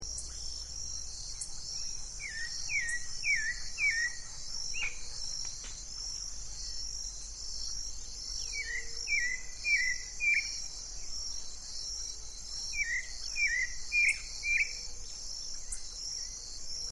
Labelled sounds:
Pale-breasted Thrush (Turdus leucomelas)
- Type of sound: song
- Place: Reserva Ecológica de Guapi Açu (REGUA), RJ, Brazil
- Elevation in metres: 30
- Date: 2011-11-14 17:27
- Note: Short sample of natural song, recorded from the footpath near the wetland ponds